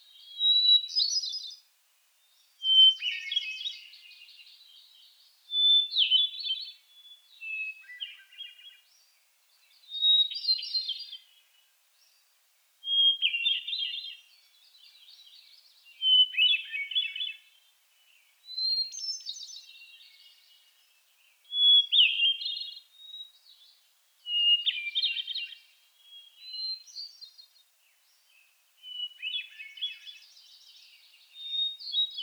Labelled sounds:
Hermit Thrush (Catharus guttatus)